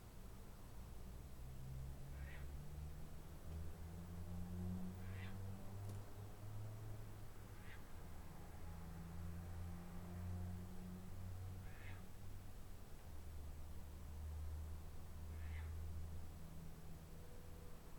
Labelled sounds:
Caspian Tern (Hydroprogne caspia)
- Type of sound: call, flight call, nocturnal flight call
- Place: Stiens, Leeuwarden, Friesland, Netherlands
- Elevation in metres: 0
- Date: 2021-08-11 00:51